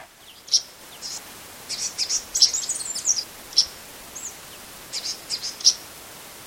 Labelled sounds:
Speckled Mousebird (Colius striatus)
- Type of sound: call
- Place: Graaff-Reinet, Western District, Eastern Cape, South Africa
- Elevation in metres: 750
- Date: 2018-09-08 17:00